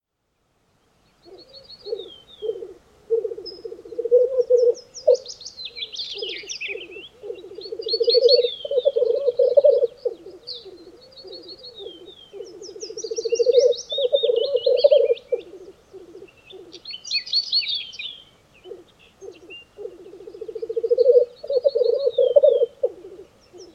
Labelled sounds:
Black Grouse (Lyrurus tetrix)
- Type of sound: song
- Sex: male
- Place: Hössjö, Umeå, Västerbottens län, Sweden
- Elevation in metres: 80
- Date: 2020-05-23 05:00